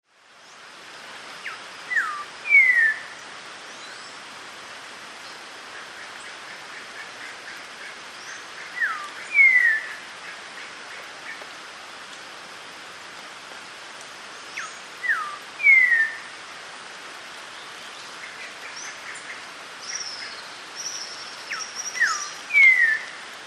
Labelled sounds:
Blue-grey Saltator (Saltator coerulescens)
- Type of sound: song
- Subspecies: azarae
- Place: Gualaquiza, Morona Santiago, Ecuador
- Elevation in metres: 1600
- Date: 2014-04-19 11:00